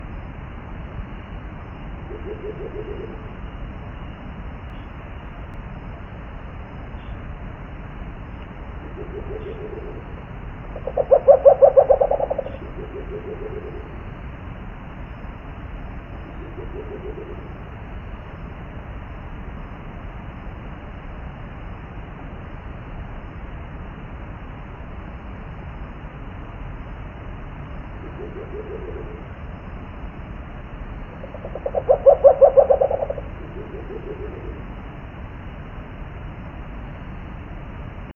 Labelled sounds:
Band-bellied Owl (Pulsatrix melanota)
- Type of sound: song
- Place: Mirador de las Tangaras, PNN Churumbelos Auka-Wasi, Colombia
- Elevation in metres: 850
- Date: 2017-02-12 02:30
- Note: Bosque tropical húmedo de piedemonte. Grabados a pocos metros del sitio de campamento donde llegaron varias veces espontáneamente. Pareja